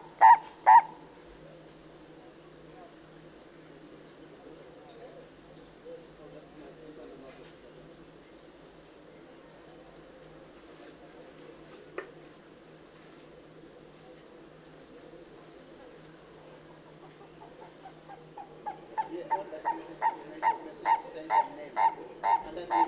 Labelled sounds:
Purple-crested Turaco (Gallirex porphyreolophus)
- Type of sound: song